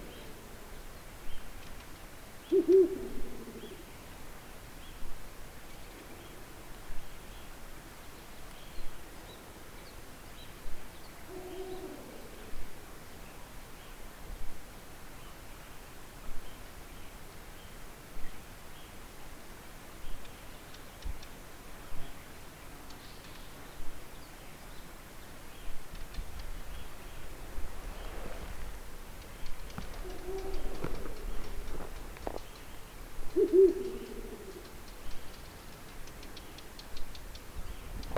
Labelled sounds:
Lesser Horned Owl (Bubo magellanicus)
- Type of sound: song